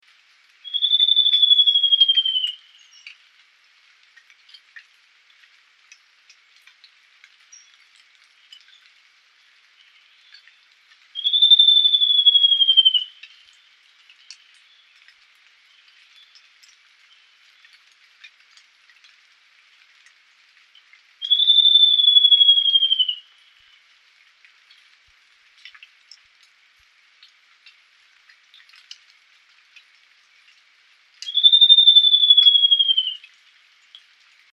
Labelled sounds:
Slaty-crowned Antpitta (Grallaricula nana)
- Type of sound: song
- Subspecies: nanitaea
- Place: Pico Humboldt Trail, Mérida, Venezuela
- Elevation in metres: 2500
- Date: 2009-02-07